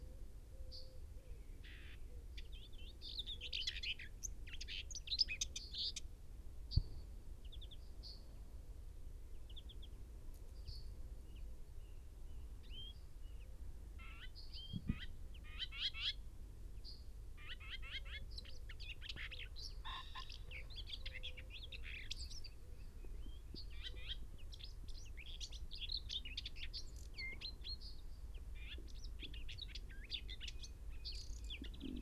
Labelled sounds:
Common Whitethroat (Curruca communis)
- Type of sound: call, song
- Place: Ryedale District (near West Lutton), North Yorkshire, England, United Kingdom
- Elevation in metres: 90
- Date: 2015-04-23 07:29